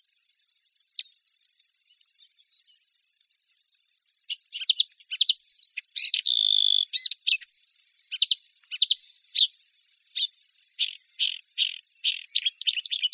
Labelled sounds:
Marsh Warbler (Acrocephalus palustris)
- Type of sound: song